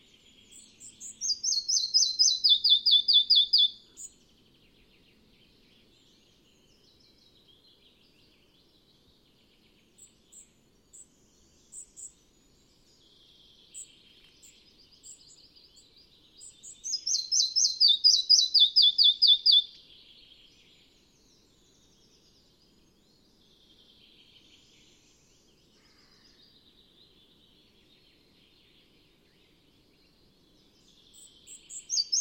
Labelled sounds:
Red-breasted Flycatcher (Ficedula parva)
- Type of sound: song